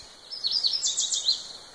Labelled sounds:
American Yellow Warbler (Setophaga aestiva)
- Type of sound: song
- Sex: male
- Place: Silver City, Grant County, New Mexico, United States
- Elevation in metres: 1400
- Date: 2015-07-03 08:00